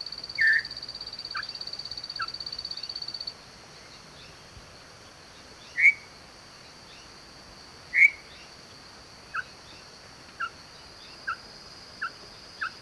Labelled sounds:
Black-striped Sparrow (Arremonops conirostris)
- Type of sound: song